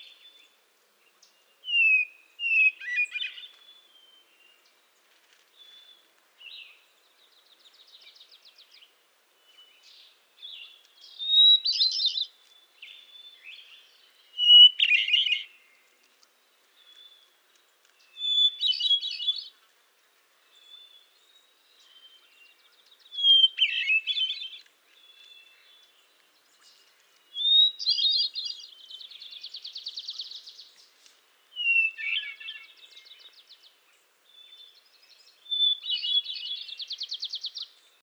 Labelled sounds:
Hermit Thrush (Catharus guttatus)
- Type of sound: song